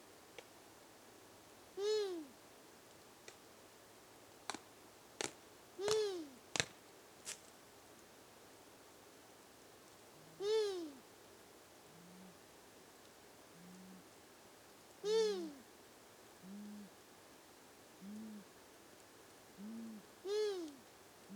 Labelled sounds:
Long-eared Owl (Asio otus)
- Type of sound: song
- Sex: female, male
- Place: Chassey, Côte-d'Or, Bourgogne-Franche-Comté, France
- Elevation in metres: 340
- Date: 2023-04-10 00:23